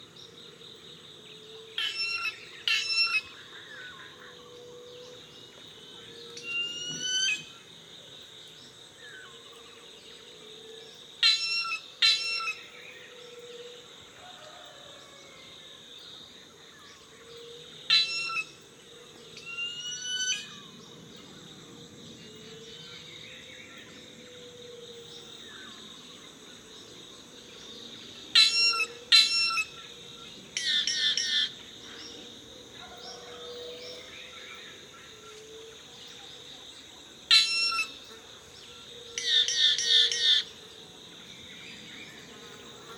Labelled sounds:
Inca Jay (Cyanocorax yncas)
- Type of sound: call, song
- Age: adult
- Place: Quebrada Upaquihua, San Martin dept., Peru
- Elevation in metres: 260
- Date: 2022-11-08 08:00